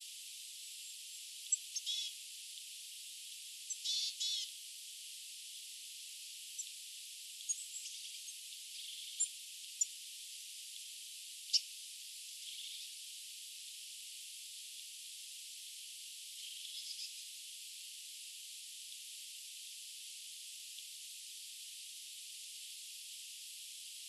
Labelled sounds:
Willow Tit (Poecile montanus)
- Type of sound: call
- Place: Siebentischwald, Augsburg, Bavarian Swabia, Bavaria, Germany
- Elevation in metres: 500
- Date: 2014-07-25 10:00
- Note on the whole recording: in mixed forest near a little creek - sound was trapped